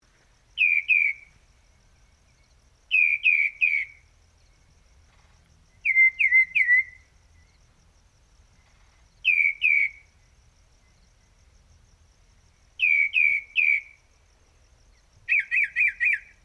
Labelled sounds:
Northern Mockingbird (Mimus polyglottos)
- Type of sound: song
- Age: adult
- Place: Hidden Beaches, Blythe, Riverside County, California, United States
- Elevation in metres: 80
- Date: 2020-04-02 23:30
- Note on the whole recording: About 5m away in suburban yard. Countersinging with another individual about 300m away